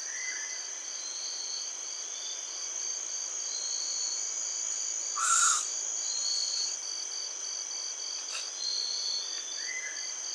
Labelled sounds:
Collared Scops Owl (Otus lettia)
- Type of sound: call